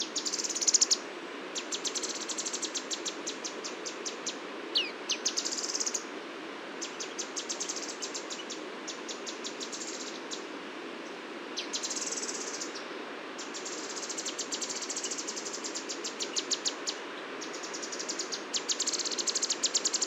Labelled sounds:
Grey-headed Canary-flycatcher (Culicicapa ceylonensis)
- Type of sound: call
- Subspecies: calochrysea
- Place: Hu Ping Shan NNR, Hunan province, China
- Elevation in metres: 1300
- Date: 2017-06-06 09:30